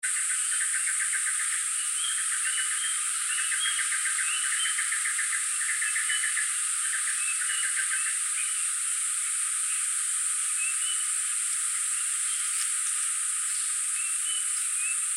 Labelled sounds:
Moustached Tinkerbird (Pogoniulus leucomystax)
- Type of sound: call
- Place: Chowo Forest patch, Nyika NP, Malawi
- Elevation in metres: 2200
- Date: 2017-11-30 10:30